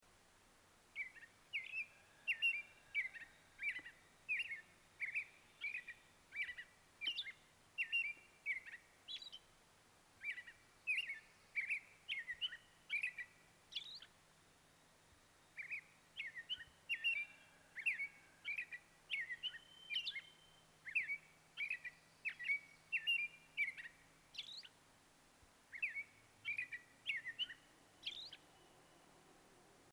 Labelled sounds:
American Robin (Turdus migratorius)
- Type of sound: song
- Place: Beluga, Kenai Peninsula Borough, Alaska, United States
- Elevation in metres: 40
- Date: 2015-05-01 09:00